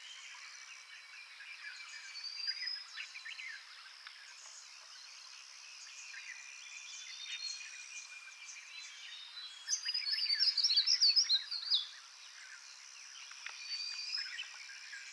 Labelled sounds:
Verditer Flycatcher (Eumyias thalassinus)
- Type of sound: song